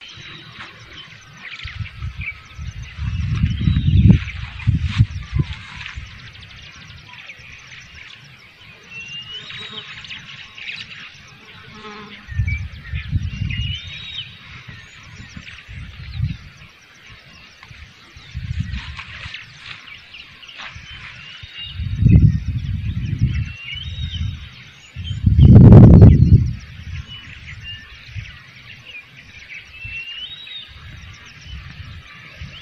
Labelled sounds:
African Harrier-Hawk (Polyboroides typus)
- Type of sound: call
- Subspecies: typus
- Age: juvenile
- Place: Mandegee farm, oloitoktok, Kenya
- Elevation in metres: 1500
- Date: 2021-05-07 09:32
- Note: a white browed sparrow weaver at the start of the recording